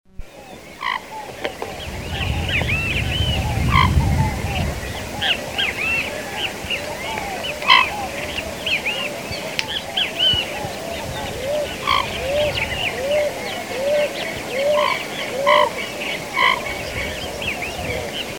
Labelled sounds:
Comb Duck (Sarkidiornis sylvicola)
- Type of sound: flight call
- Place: Curaçá, Bahia, Brazil
- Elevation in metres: 300
- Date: 1997-02-12
- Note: a flock in flight. It seemed that the females only were vocalising